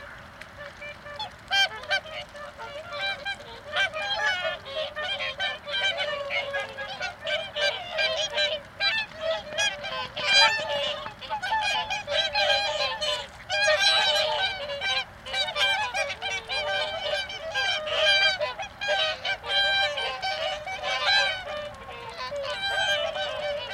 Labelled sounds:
Whooper Swan (Cygnus cygnus)